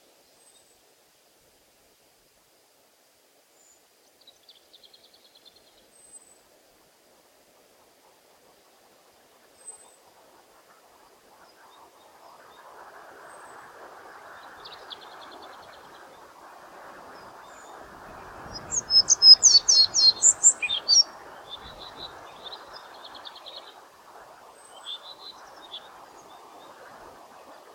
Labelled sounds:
Semicollared Flycatcher (Ficedula semitorquata)
- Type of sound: song